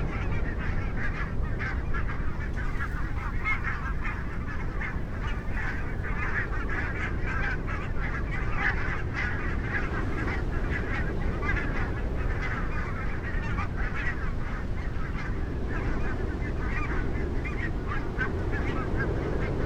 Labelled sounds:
Barnacle Goose (Branta leucopsis)